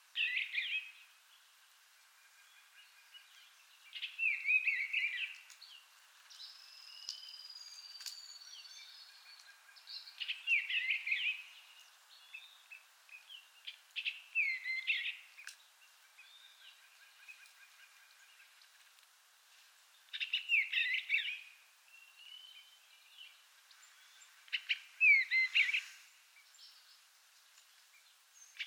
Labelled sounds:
Eastern Bluebird (Sialia sialis)
- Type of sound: song